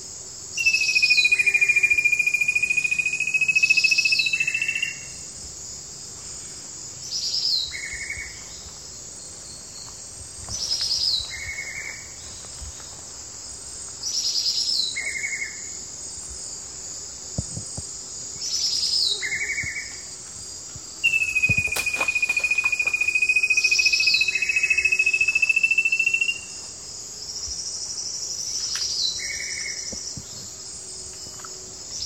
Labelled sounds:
Rufous-capped Antthrush (Formicarius colma)
- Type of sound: song